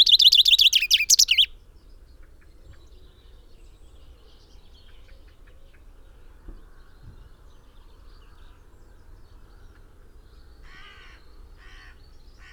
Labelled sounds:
Common Chaffinch (Fringilla coelebs)